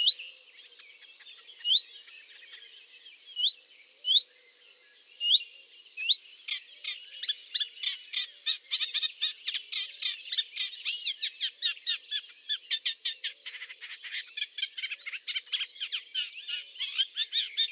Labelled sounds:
Eurasian Reed Warbler (Acrocephalus scirpaceus)
- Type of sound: song